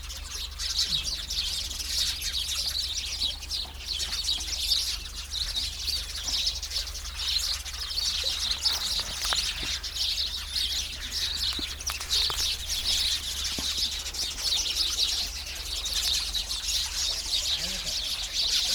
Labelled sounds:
House Sparrow (Passer domesticus)
- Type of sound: call